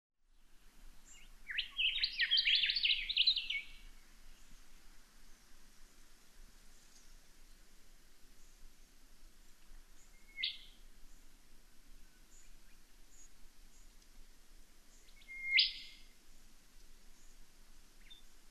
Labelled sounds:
Rufous Whistler (Pachycephala rufiventris)
- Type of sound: song
- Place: Gluepot Reserve, South Australia, Australia
- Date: 2023-10-21 08:00